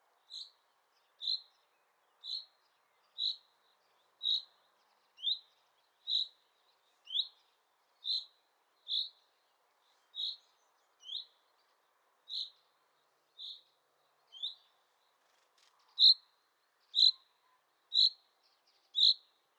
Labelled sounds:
Common Chaffinch (Fringilla coelebs)
- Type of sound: call, raincall
- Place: Villepreux, Yvelines, Île-de-France, France
- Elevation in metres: 80
- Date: 2020-04-07 07:00